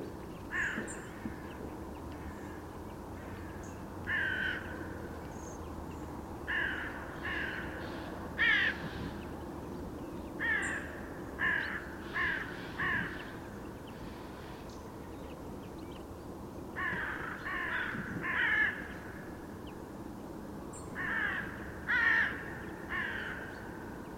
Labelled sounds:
Carrion Crow (Corvus corone)
- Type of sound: flight call